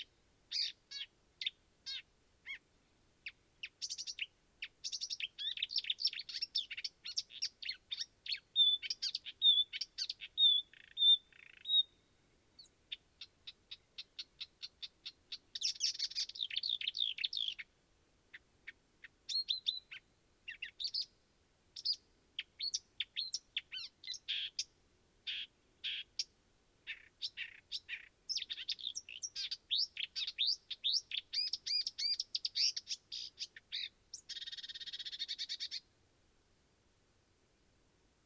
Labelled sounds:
Marsh Warbler (Acrocephalus palustris)
- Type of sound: song